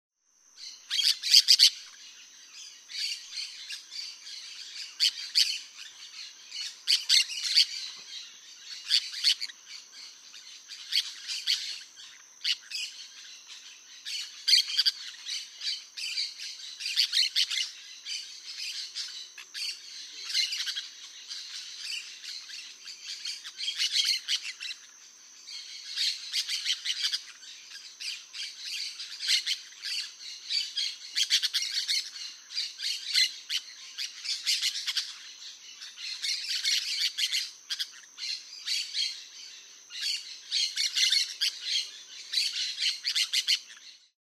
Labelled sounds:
Orange-chinned Parakeet (Brotogeris jugularis)
- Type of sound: call
- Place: Manaure, Cesar, Colombia
- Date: 2021-11-12 16:00